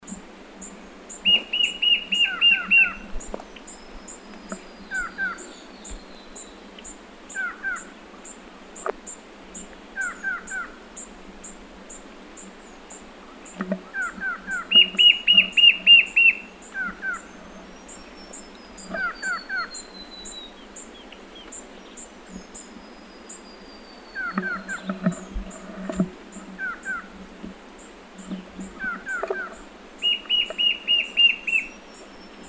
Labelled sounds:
White-shouldered Fire-eye (Pyriglena leucoptera)
- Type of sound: song
- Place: Serra do Mar State Park. Curucutú, Brazil
- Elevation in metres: 800
- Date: 2010-10-11 08:00